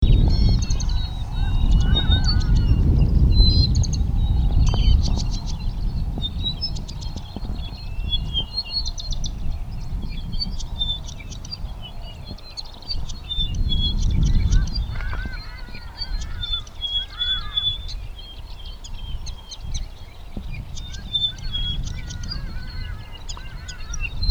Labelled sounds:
Melodious Lark (Mirafra cheniana)
- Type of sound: call, imitation, song
- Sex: male, uncertain
- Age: adult
- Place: Grassland near Schoongezicht, Jagersfontein rd, Bloemfontein, Free State, South Africa
- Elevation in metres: 1300
- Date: 2021-01-01 08:00